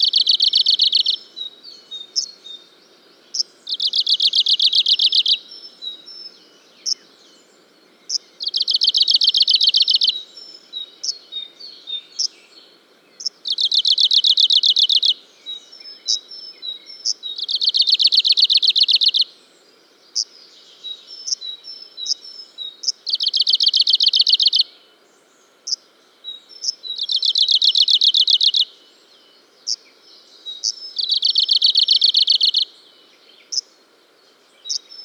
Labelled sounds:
Arctic Warbler (Phylloscopus borealis)
- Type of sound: song